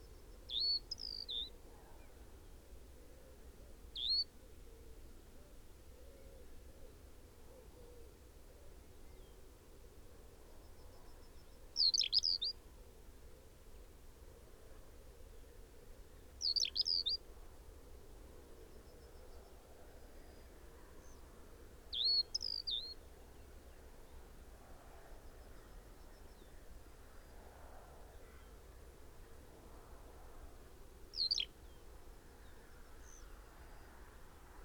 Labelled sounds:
Eurasian Skylark (Alauda arvensis)
- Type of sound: song